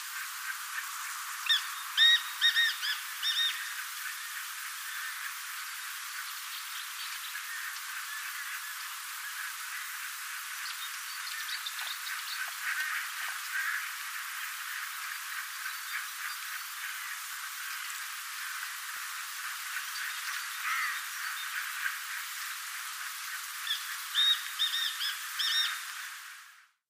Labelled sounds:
Black Francolin (Francolinus francolinus)
- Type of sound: song
- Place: Akrotiri, Akrotiri and Dhekelia, Cyprus
- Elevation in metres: 20
- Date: 2016-04-04 13:00